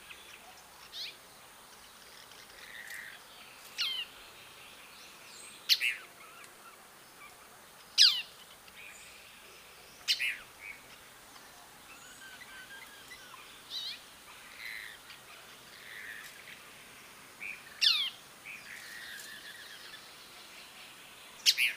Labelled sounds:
Cassin's Kingbird (Tyrannus vociferans)
- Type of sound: call